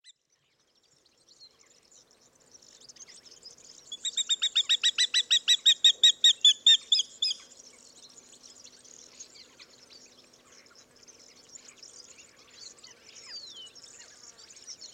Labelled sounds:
Western Marsh Harrier (Circus aeruginosus)
- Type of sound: alarm call, call
- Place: Montoliu de Lleida, Lleida, Catalunya, Spain
- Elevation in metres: 160
- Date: 2019-12-06 15:30
- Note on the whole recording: A bird calling from a conifer sitting at the edge of a dump, where birds were quartering, presumably hunting for rodents feeding on the rubbish